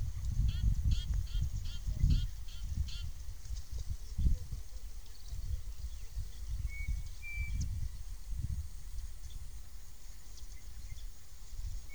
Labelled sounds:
Striped Cuckoo (Tapera naevia)
- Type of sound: call